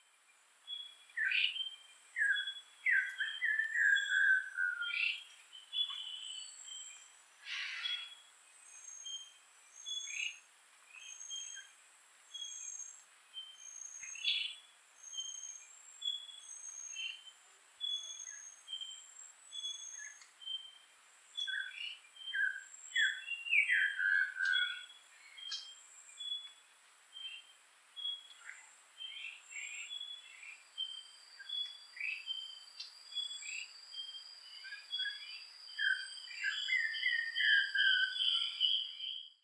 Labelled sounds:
Grey-headed Bristlebill (Bleda canicapillus)
- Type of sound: song
- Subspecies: canicapillus
- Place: Parc National de la Forêt du Banco, Abidjan, Ivory Coast
- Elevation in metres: 30
- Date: 2017-04-08 11:00